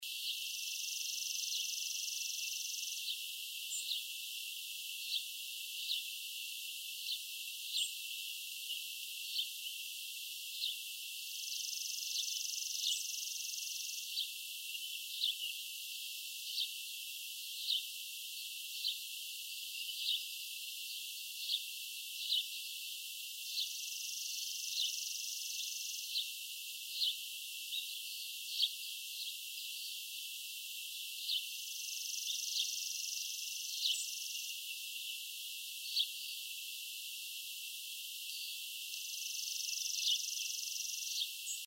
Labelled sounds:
Chipping Sparrow (Spizella passerina)
- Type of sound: song
- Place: 123 Kingsview Blv, Toronto, Ontario, Canada
- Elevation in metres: 110
- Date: 2015-07-11 06:30